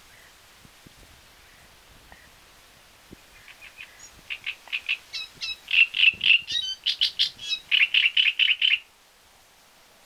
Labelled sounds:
Great Reed Warbler (Acrocephalus arundinaceus)
- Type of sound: song